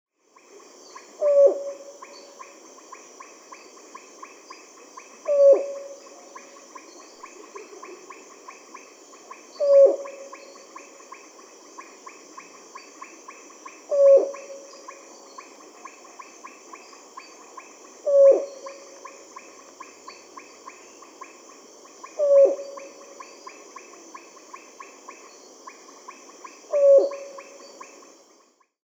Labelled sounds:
Zigzag Heron (Zebrilus undulatus)
- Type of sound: call
- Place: Mozeskreek area, W Suriname, Suriname
- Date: 2012-03-14